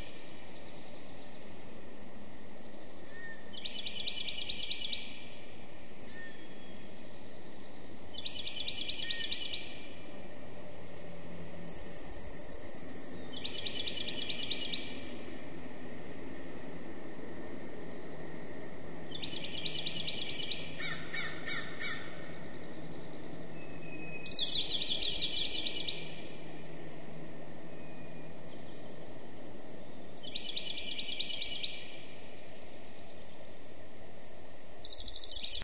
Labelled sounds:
Bachman's Sparrow (Peucaea aestivalis)
- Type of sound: song